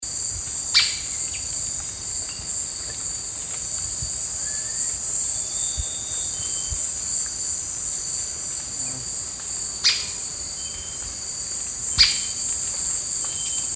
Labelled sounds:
Olive-backed Foliage-gleaner (Automolus infuscatus)
- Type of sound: call
- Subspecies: infuscatus
- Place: Orellana: 'Maxus' road km 37 (27 km SSE Pompeya), Ecuador
- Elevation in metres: 250
- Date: 1994-10-28 17:25